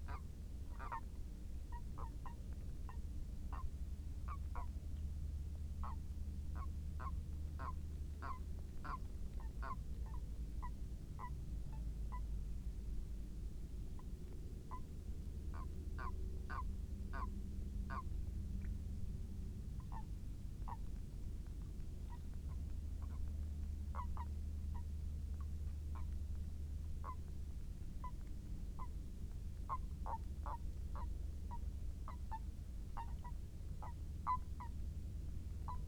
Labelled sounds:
Common Toad (Bufo bufo)
- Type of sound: advertisement call